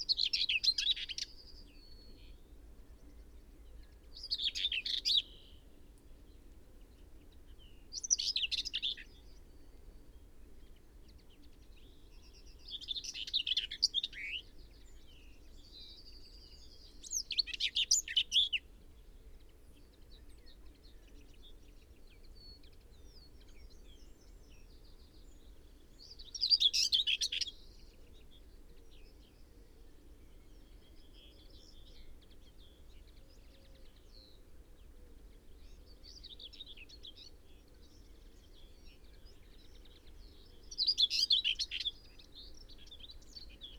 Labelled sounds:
Common Whitethroat (Curruca communis)
- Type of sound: song